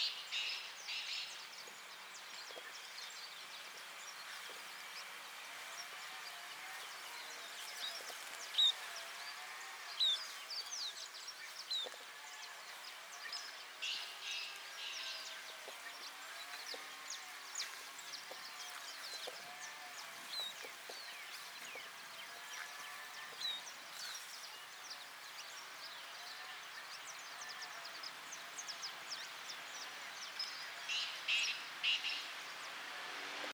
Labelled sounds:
Black Francolin (Francolinus francolinus)
- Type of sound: song